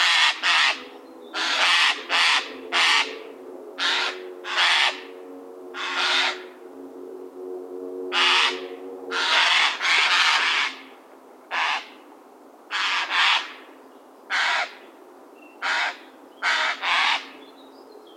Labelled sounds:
Eurasian Jay (Garrulus glandarius)
- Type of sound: call